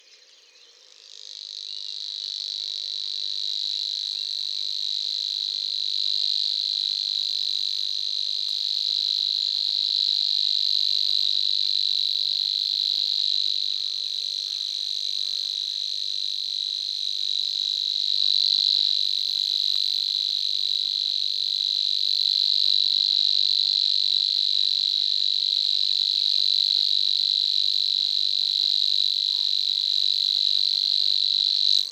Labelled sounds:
Savi's Warbler (Locustella luscinioides)
- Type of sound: song
- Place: Gif-sur-Yvette, Essonne, Île-de-France, France
- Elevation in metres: 70
- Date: 2020-06-20 05:00